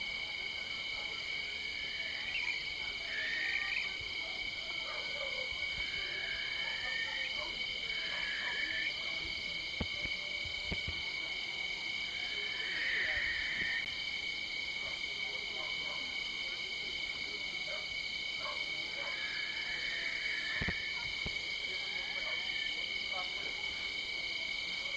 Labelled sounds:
Western Barn Owl (Tyto alba)
- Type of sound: song
- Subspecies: detorta
- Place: Ribeira Seca, Santa Cruz, Cape Verde
- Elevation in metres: 100
- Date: 2022-04-16 20:00